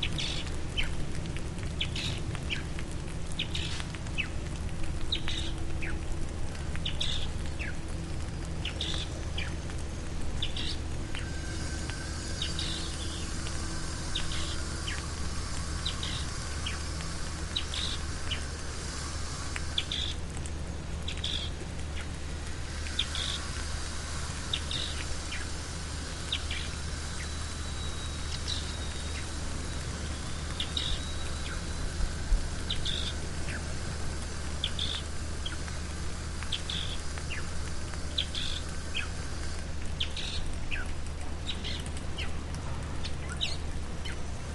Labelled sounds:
San Cristobal Mockingbird (Mimus melanotis)
- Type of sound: song